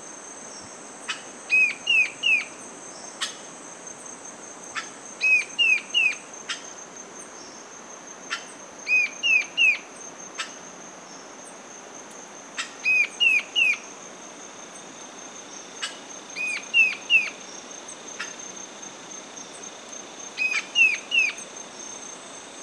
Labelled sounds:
Peruvian Warbling Antbird (Hypocnemis peruviana)
- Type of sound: call